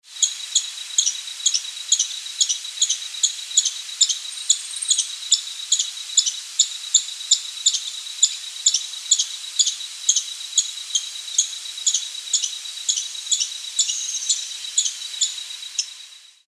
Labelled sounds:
Mottle-cheeked Tyrannulet (Phylloscartes ventralis)
- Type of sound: song
- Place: Punta del Este, Maldonado, Uruguay
- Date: 2005-02-18